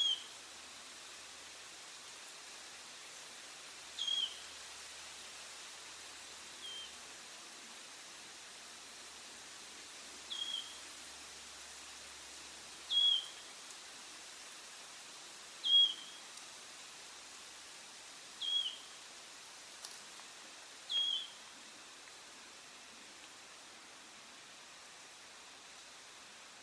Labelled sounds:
Wood Warbler (Phylloscopus sibilatrix)
- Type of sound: call